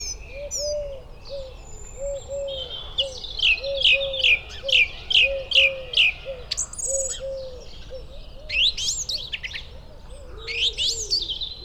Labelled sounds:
Song Thrush (Turdus philomelos)
- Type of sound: song
- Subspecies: clarkei
- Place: Ryedale District (near Helperthorpe), North Yorkshire, England, United Kingdom
- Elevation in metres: 80
- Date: 2023-03-11 06:32